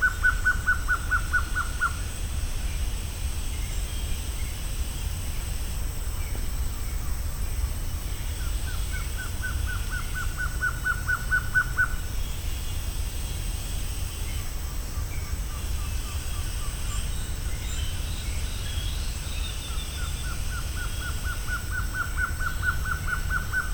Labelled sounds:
Gartered Trogon (Trogon caligatus)
- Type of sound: song